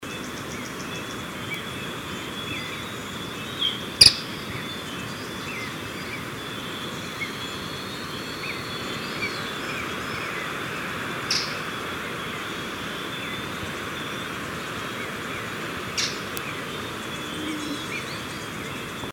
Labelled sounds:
Flammulated Treehunter (Thripadectes flammulatus)
- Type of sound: call
- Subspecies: flammulatus
- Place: Napo: pass of Cord. de los Guacamayos, Ecuador
- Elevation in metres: 2300
- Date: 1990-12-11 06:00